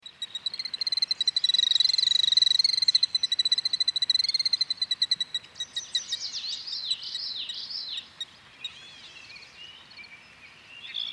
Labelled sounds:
Killdeer (Charadrius vociferus)
- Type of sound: alarm call, call
- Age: adult
- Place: Lancy Brook Wetlands Brookline / Mason, Hillsborough County, New Hampshire, United States
- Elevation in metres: 110
- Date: 2020-05-25 08:30